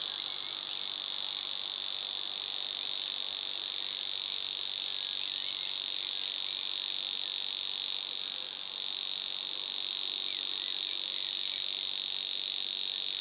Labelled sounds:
Savi's Warbler (Locustella luscinioides)